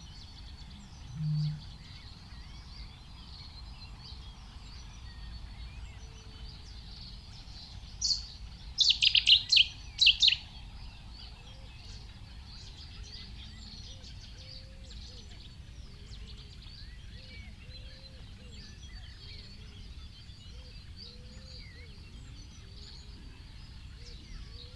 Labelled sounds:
Eurasian Bittern (Botaurus stellaris)
- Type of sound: song